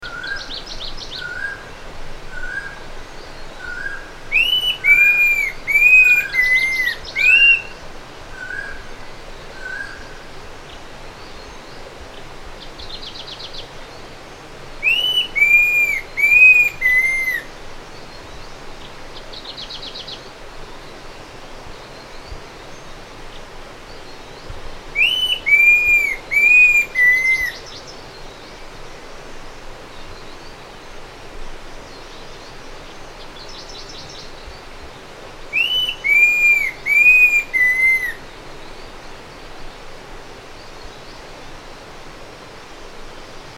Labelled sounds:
Chinese Babax (Pterorhinus lanceolatus)
- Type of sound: song
- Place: Foping Nature Reserve, Qinling Mountains, Shaanxi, China
- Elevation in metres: 1500
- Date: 2012-05-21 05:30
- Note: bird seen well. same bird as XC109968